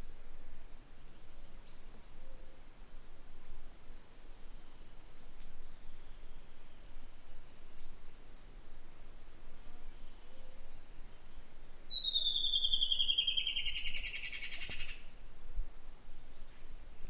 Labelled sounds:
White-bellied Antbird (Myrmeciza longipes)
- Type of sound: song